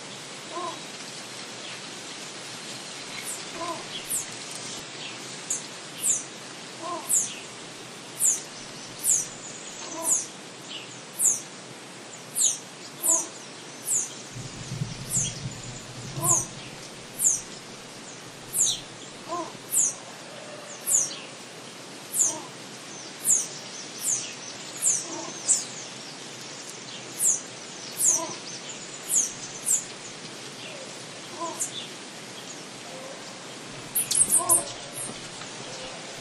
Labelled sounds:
Least Bittern (Ixobrychus exilis)
- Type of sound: song